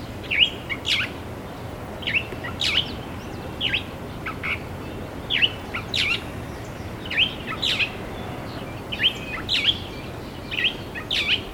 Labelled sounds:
San Cristobal Mockingbird (Mimus melanotis)
- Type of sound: song